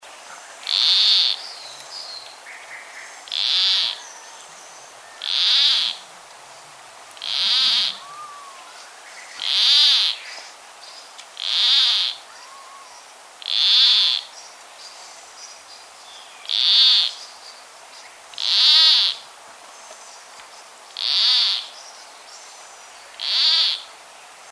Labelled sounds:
Peruvian Plantcutter (Phytotoma raimondii)
- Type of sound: song
- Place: Bosque de Pómac, north of Chiclayo, Lambayeque, Peru
- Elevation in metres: 100
- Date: 2002-10-04 15:00